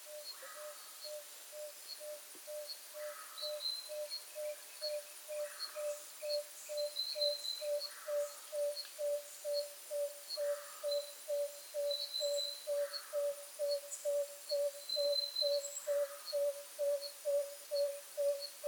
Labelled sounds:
Tawny-bellied Screech Owl (Megascops watsonii)
- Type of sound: song